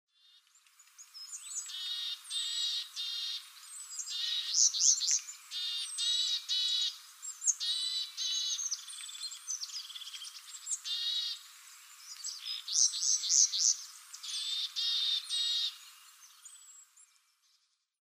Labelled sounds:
Willow Tit (Poecile montanus)
- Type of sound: call, abberant call ('rrr zweh zweh zweh') probably also from willow tit
- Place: Netherlands Schaijk, Landerd, North Brabant, Netherlands
- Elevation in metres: 20
- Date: 2012-02-25 09:30